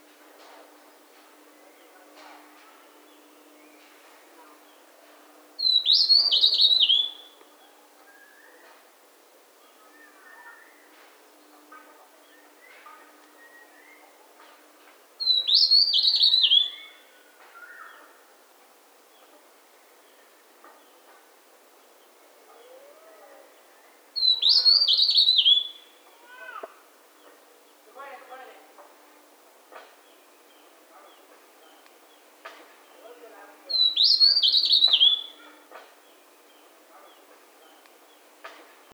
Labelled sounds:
Chinese Cupwing (Pnoepyga mutica)
- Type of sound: song